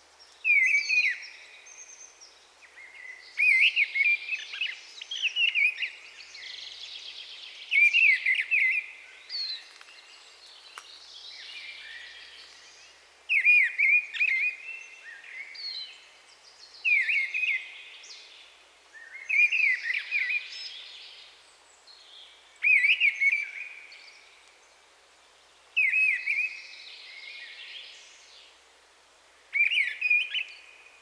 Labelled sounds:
Mistle Thrush (Turdus viscivorus)
- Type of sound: song